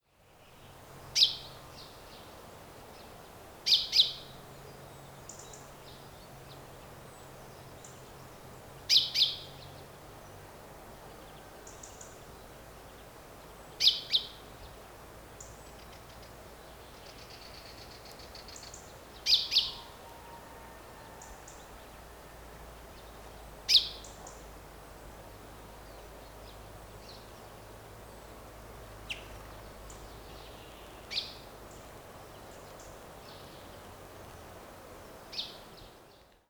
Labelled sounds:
Common Chaffinch (Fringilla coelebs)
- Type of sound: call, flight call
- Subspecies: spodiogenys
- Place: Forêt de Rafraf, Rafraf, Ras Jebel, Gouvernorat de Bizerte, Tunisia
- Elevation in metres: 40
- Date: 2015-11-12 08:10
- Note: "ping" calls. One flight call at 00:29